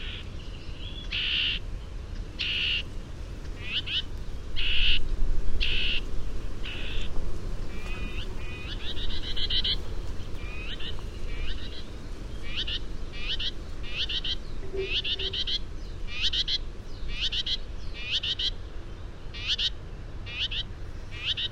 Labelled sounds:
Common Whitethroat (Curruca communis)
- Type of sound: alarm call